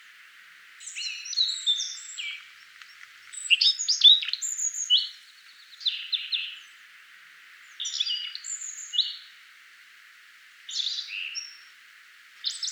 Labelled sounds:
Common Redstart (Phoenicurus phoenicurus)
- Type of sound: imitation
- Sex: male
- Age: adult
- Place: Otervika, Tromsø, Troms og Finnmark, Norway
- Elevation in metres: 200
- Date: 2023-06-09 04:00
- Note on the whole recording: These are all extract of the original file XC861873 of a male C. Redstart, for each phrase it creates an mimic-extension which is probably fragments of other birds heard locally and on witerground/migration. Please comment and make a note for time and suggestion of species (if recognizable!) I hear Siskin at 0:38. Thanks to Ulf Elman for adding these results: 00:04.4 Regulus regulus 00:05.3 Chloris chloris 00:07.7 Carduelis carduelis? 00:08.4 Regulus regulus 00:12.2 Troglodytes troglodytes? 00:17.3 Actitis hypoleucos 00:37.6 Spinus spinus 00:45.2 Actitis hypoleucos